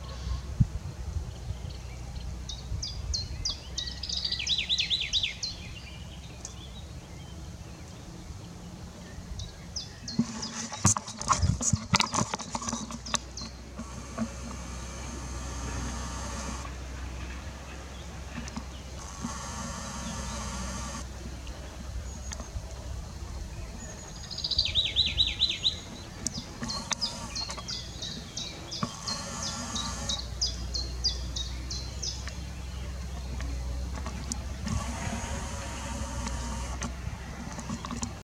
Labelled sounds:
Lesser Whitethroat (Curruca curruca)